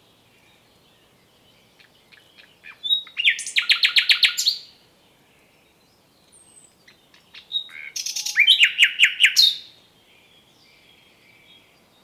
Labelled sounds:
Common Nightingale (Luscinia megarhynchos)
- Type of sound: song